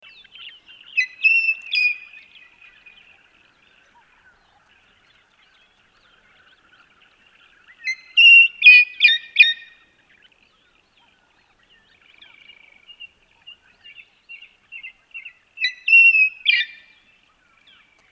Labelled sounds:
Buff-crested Bustard (Lophotis gindiana)
- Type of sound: call
- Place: Yabello - Mega Road, 26 km south of Yabello, Ethiopia
- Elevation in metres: 1500
- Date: 2015-01-07 07:00
- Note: natural vocalization from a bird on the ground in dense thornscrub